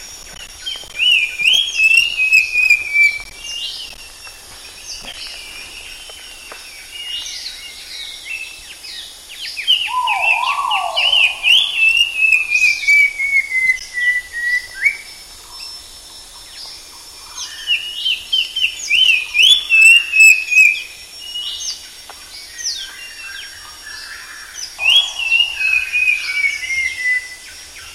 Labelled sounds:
Moustached Babbler (Malacopteron magnirostre)
- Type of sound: call, song
- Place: Taman Negara, Sungai Relau, Merapoh, Pahang, Malaysia
- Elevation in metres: 180
- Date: 2014-06-27 09:30